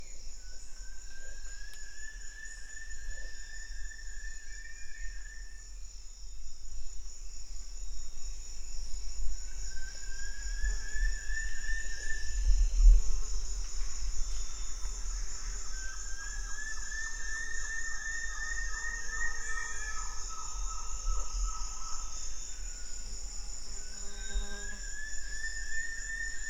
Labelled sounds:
Fulvous Antshrike (Frederickena fulva)
- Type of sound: song
- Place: Yaguas, Putumayo, Loreto. Campamento Tres Esquinas, Peru
- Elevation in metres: 100
- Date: 2019-11-06 08:00